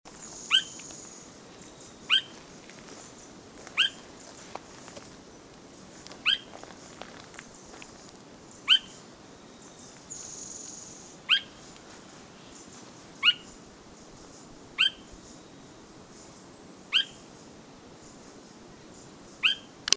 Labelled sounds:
Long-tailed Tapaculo (Scytalopus micropterus)
- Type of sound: song
- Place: Planada de las Diglossas, Colombia
- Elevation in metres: 2000
- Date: 2021-01-08 14:30